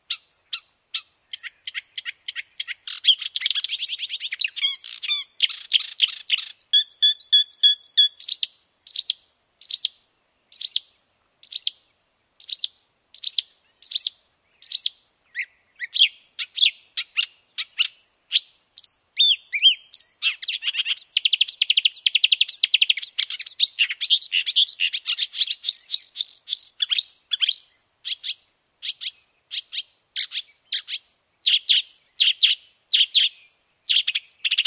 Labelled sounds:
Marsh Warbler (Acrocephalus palustris)